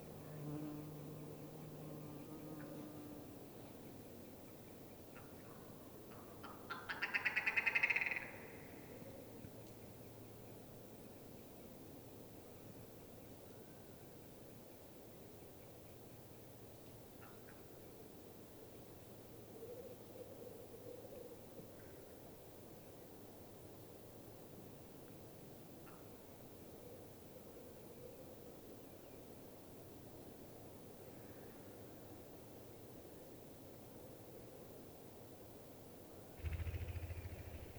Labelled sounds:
Willow Ptarmigan (Lagopus lagopus)
- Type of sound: song